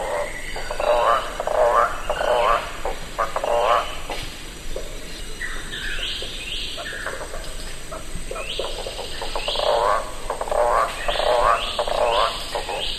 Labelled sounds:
Red-bearded Bee-eater (Nyctyornis amictus)
- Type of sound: call